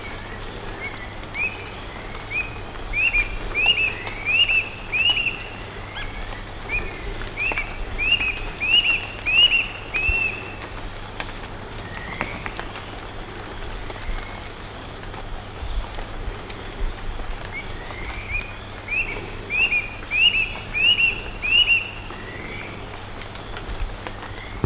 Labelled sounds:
Bright-rumped Attila (Attila spadiceus)
- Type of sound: song